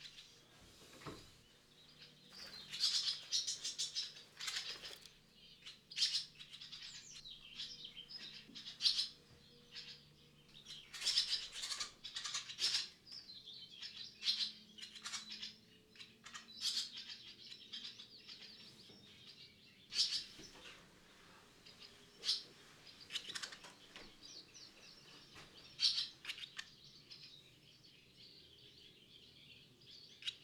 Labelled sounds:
Barn Swallow (Hirundo rustica)